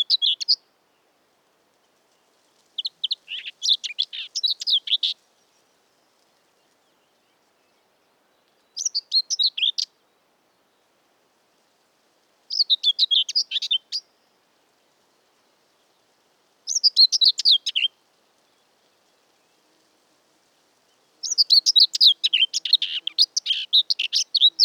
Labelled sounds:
Common Whitethroat (Curruca communis)
- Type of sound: song